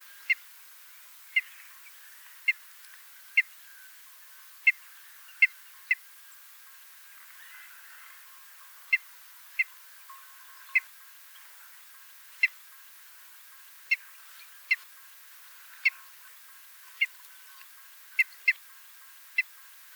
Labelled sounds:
Red Crossbill (Loxia curvirostra)
- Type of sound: call
- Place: Stribugliano, Grosseto, Tuscany, Italy
- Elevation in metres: 1000
- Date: 2012-11-08 11:00
- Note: Bird perched in a spruce tree